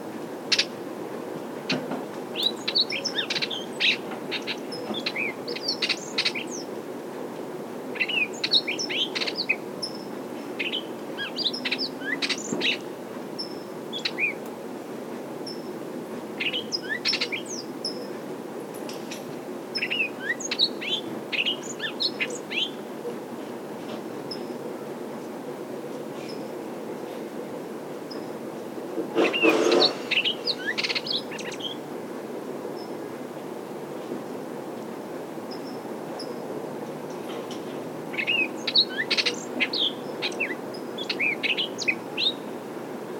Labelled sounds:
Hooded Oriole (Icterus cucullatus)